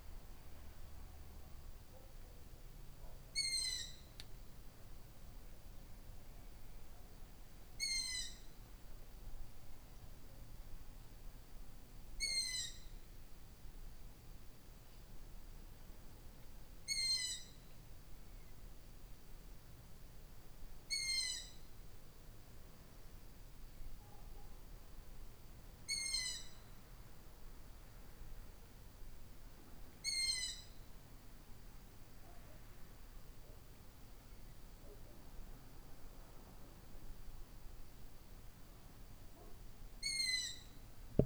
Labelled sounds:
Long-eared Owl (Asio otus)
- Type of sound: begging call